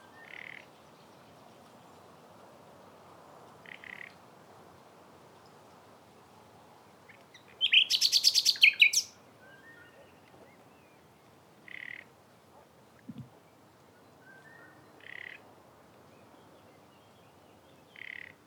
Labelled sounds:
Common Nightingale (Luscinia megarhynchos)
- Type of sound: song